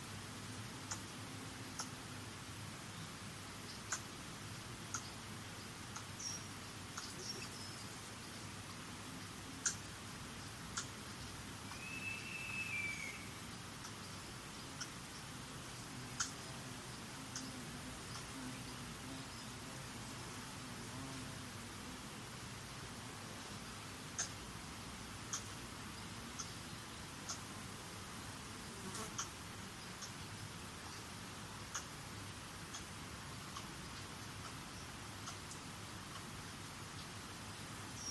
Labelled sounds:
European Honey Buzzard (Pernis apivorus)
- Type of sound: call